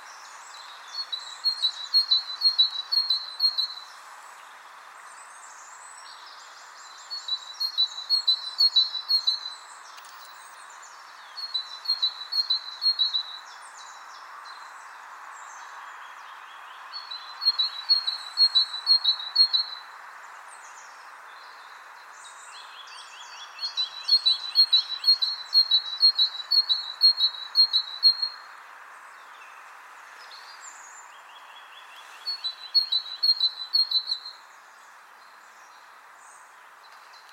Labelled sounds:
Great Tit (Parus major)
- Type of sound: song